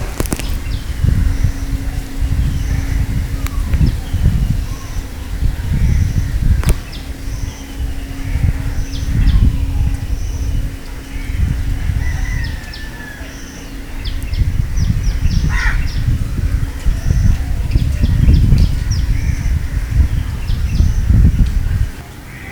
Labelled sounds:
Common Tailorbird (Orthotomus sutorius)
- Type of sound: duet, song
- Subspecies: sutorius
- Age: adult
- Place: Palaiyoothu, Trincomalee, Eastern Province, Sri Lanka
- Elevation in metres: 20
- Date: 2021-07-18 07:38
- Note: Duet: Sets of "Twuit!" in the beginning These sets had a "Twiyyt-twiyyt-twiyyt-twiyyt." added in the sequence 0:12